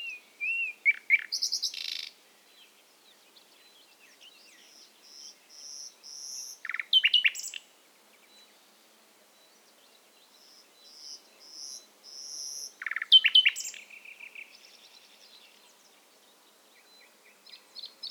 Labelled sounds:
Common Nightingale (Luscinia megarhynchos)
- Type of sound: song